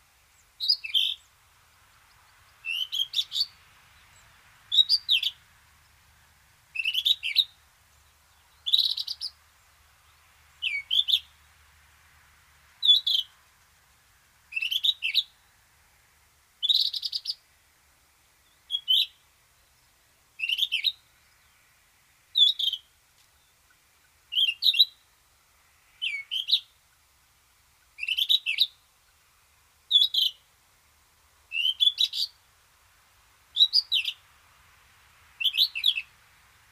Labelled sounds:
Rufous-tailed Scrub Robin (Cercotrichas galactotes)
- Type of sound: song